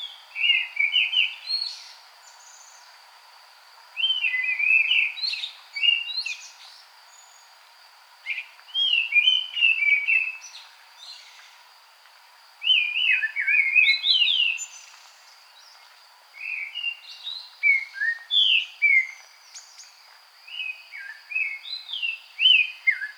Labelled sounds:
Grey-winged Blackbird (Turdus boulboul)
- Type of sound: dawn song